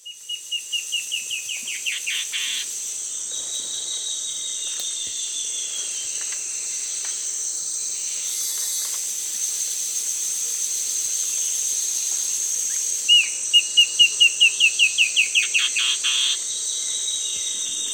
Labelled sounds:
Manicore Warbling Antbird (Hypocnemis rondoni)
- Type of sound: song
- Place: Machadinho d'Oeste, Rondônia, Brazil
- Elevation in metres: 120
- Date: 2023-09-23 07:00